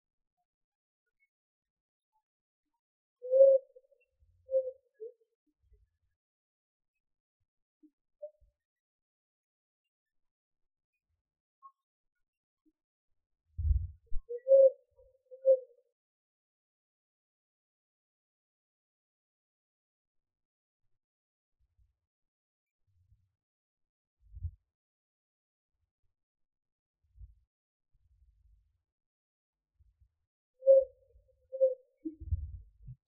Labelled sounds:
Powerful Owl (Ninox strenua)
- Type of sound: call
- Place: Riverview, New South Wales, Australia
- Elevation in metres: 40
- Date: 2013-02-18 04:30